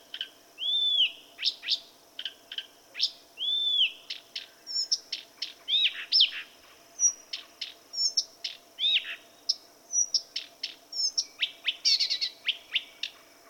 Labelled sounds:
Blyth's Reed Warbler (Acrocephalus dumetorum)